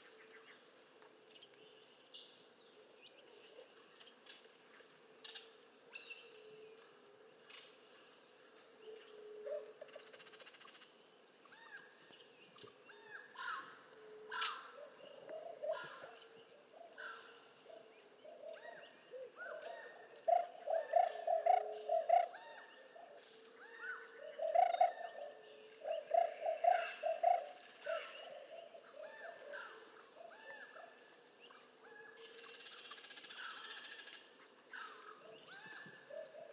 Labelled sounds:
Russet-crowned Motmot (Momotus mexicanus)
- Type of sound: call